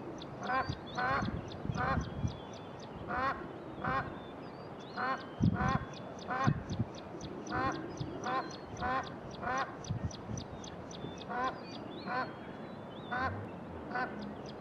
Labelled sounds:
Egyptian Goose (Alopochen aegyptiaca)
- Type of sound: call